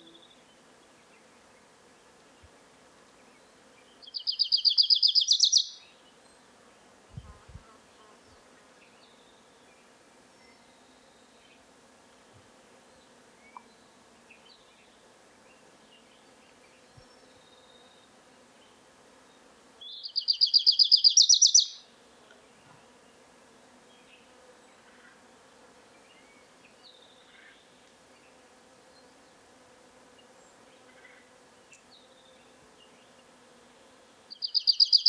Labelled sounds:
Grace's Warbler (Setophaga graciae)
- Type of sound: song